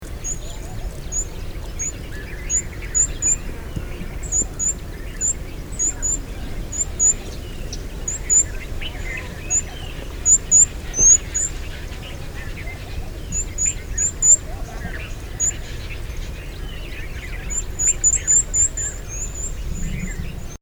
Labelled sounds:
Small Minivet (Pericrocotus cinnamomeus)
- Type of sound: call, song
- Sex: male
- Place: Ramdara, Pune, Maharashtra, India
- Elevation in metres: 600
- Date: 2014-09-19 10:00
- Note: This male Small Minivet was calling from a Neem tree while the female was feeding insects on a nearby tree